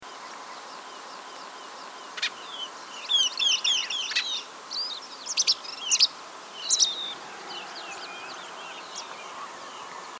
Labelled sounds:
Chestnut Sparrow (Passer eminibey)
- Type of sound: call, flight call
- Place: Road past Engikaret, Monduli, Arusha Region, Tanzania
- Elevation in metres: 1400
- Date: 2017-11-12 08:21
- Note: [flight call at end]